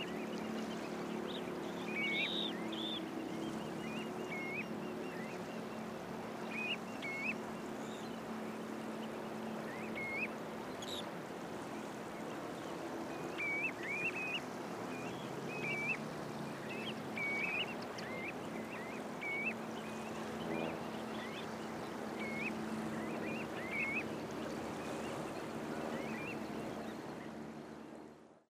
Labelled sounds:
Common Ringed Plover (Charadrius hiaticula)